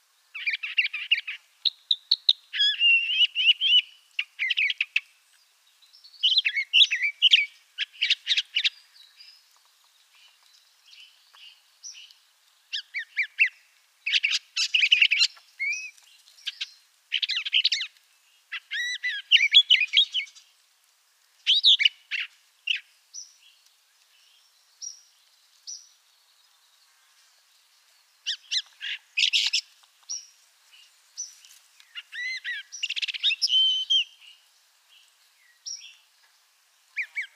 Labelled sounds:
Crissal Thrasher (Toxostoma crissale)